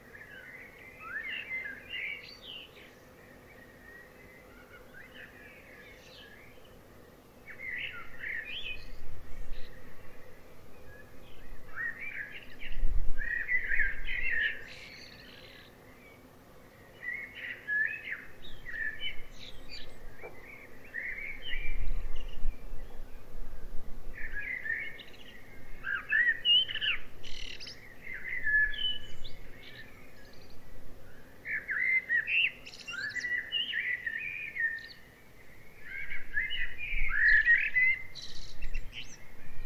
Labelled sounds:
Common Blackbird (Turdus merula)
- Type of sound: song
- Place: Region Hannover (near Uetze), Niedersachsen, Germany
- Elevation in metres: 60
- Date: 2021-05-02 06:35